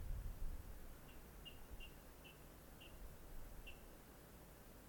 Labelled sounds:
Water Rail (Rallus aquaticus)
- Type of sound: nocturnal flight call
- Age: adult
- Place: Rùm, Highland Council, Scotland, United Kingdom
- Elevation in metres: 10
- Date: 2021-04-17 03:13